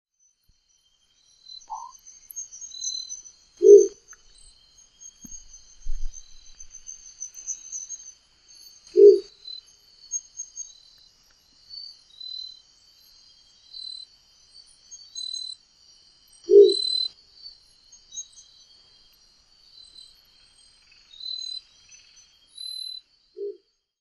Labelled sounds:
Crested Owl (Lophostrix cristata)
- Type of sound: call
- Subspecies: cristata
- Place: Sinop, Mato Grosso, Brazil
- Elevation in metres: 360
- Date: 2017-09-16 19:00
- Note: In swamp forest. There were 2 Lophostrix there, and 1 Megascops usta. With Maickel Sand and Lisa Miron